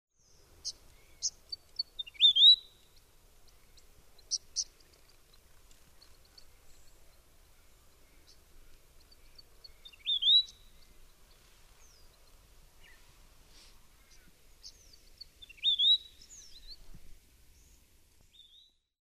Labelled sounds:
Weebill (Smicrornis brevirostris)
- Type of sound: call
- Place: Cooltong Conservation Park, Berri, South Australia, Australia
- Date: 2023-10-22 07:00